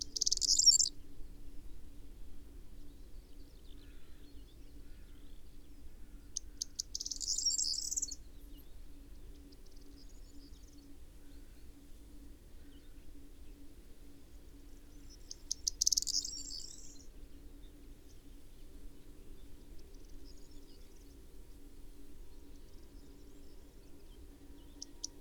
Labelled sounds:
Corn Bunting (Emberiza calandra)
- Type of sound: song
- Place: Ryedale District (near West Lutton), North Yorkshire, England, United Kingdom
- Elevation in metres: 110
- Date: 2017-06-20 06:21